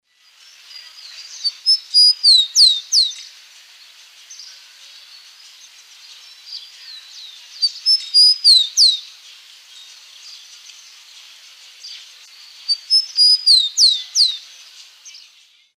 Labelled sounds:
Rufous-collared Sparrow (Zonotrichia capensis)
- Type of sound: song
- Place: PN Pilcomayo, Formosa, Argentina